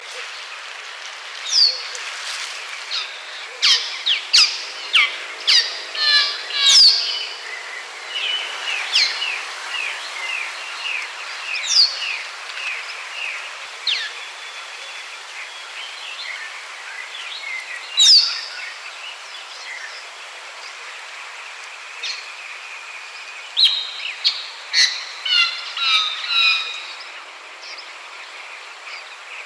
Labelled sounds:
Lesser Striped Swallow (Cecropis abyssinica)
- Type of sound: song
- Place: Livingstone Beach Resort, Bagamoyo, Pwani Region, Tanzania
- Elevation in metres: 10
- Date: 2018-12-14 16:00
- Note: Close to the beach and saltpans. Breeding on buildings